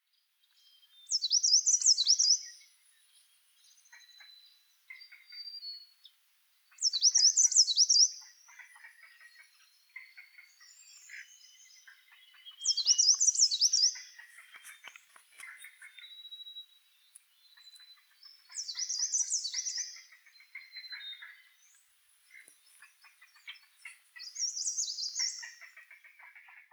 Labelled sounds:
Davison's Leaf Warbler (Phylloscopus intensior)
- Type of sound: song
- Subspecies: muleyitensis
- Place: Phou Sam Soum (east), Xiangkhouang, Laos
- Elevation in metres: 1500
- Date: 2022-04-09 06:00
- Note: Also a bunch of frogs or toads croaking in the background. Same as XC716913